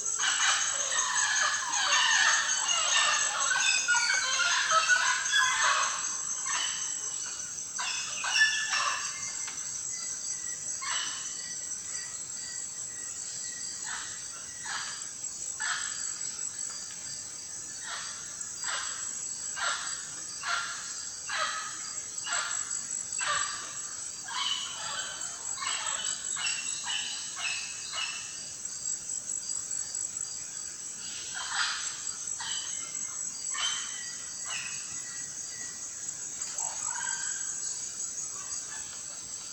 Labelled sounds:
Southern Mealy Amazon (Amazona farinosa)
- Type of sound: song